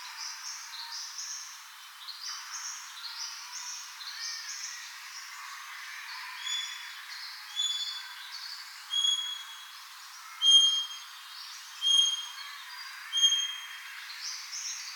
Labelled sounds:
Australian King Parrot (Alisterus scapularis)